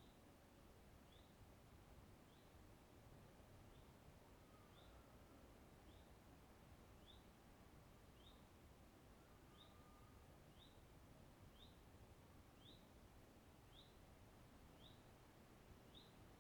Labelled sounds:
Common Chiffchaff (Phylloscopus collybita)
- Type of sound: call